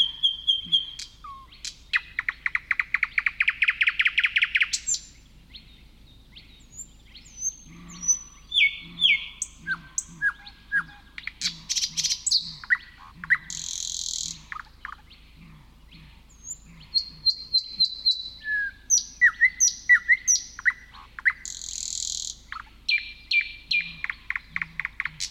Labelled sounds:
Thrush Nightingale (Luscinia luscinia)
- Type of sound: song